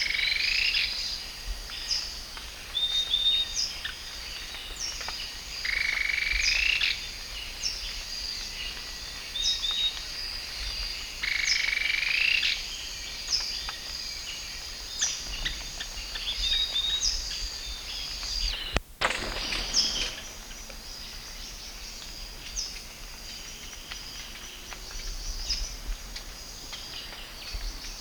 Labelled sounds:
Yellow Tyrannulet (Capsiempis flaveola)
- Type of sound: song